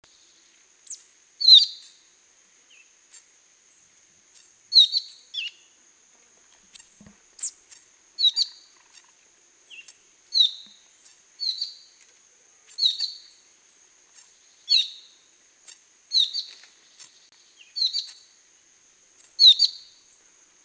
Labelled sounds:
Red-billed Pied Tanager (Lamprospiza melanoleuca)
- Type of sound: call, song
- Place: Humaitá, AM. Sítio Boa Fé, Brazil
- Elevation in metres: 60
- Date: 2003-03-25 15:10
- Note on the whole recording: terra firme forest - further calls by same two birds as in XC213966, in response to imitation of Glaucidium brasilianum